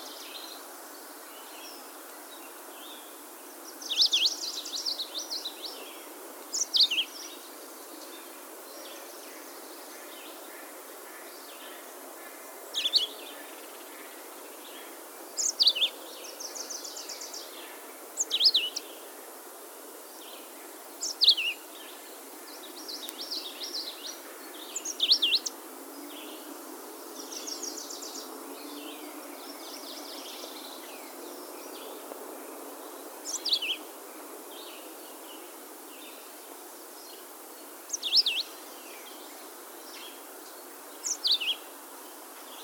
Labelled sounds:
Philadelphia Vireo (Vireo philadelphicus)
- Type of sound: song